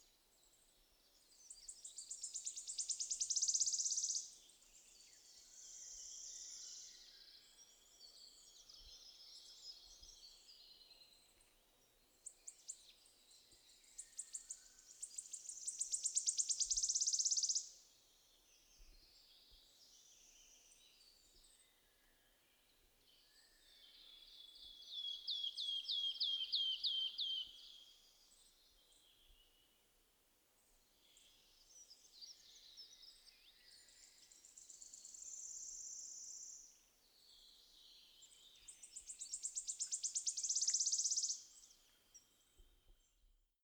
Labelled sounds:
Wood Warbler (Phylloscopus sibilatrix)
- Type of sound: song